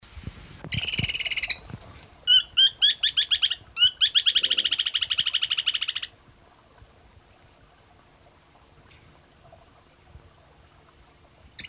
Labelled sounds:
Brown-rumped Tapaculo (Scytalopus latebricola)
- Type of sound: call, song
- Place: Cesar/Magdalena: 6.6 km NNW Nabusimake, Sierra Nevada de Santa Marta (10.617, -73.617), Colombia
- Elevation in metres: 3100
- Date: 2007-02-19 14:30
- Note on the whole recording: Riparian scrub above treeline. Krabbe (2008) cuts 10 and 18. Tape reference: B 512-534